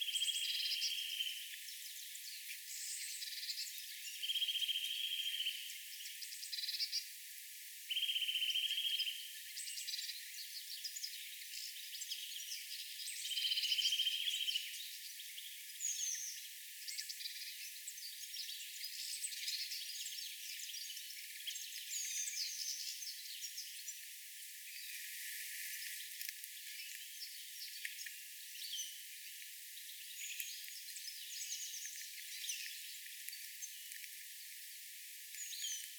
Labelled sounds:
European Goldfinch (Carduelis carduelis)